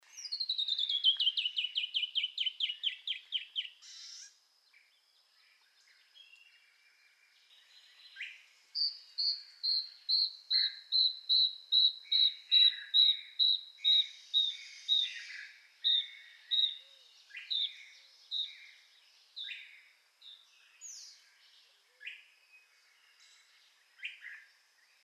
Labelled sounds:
Canyon Wren (Catherpes mexicanus)
- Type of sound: call, song
- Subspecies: meliphonus
- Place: Minas Nuevas, Álamos, Sonora, Mexico
- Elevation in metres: 400
- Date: 2018-07-26 06:17
- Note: one song, then interval shortened by about 2:50, then a series of calls given in a sequence like a song, perhaps a female song (in which, presumably a different bird = mate), followed by nothing more for at least several minutes (deleted); Arroyo Aguamarina